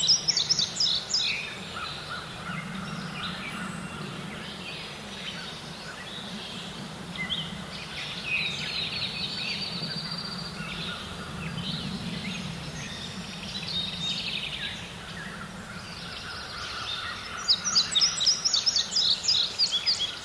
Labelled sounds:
Indigo Bunting (Passerina cyanea)
- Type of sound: song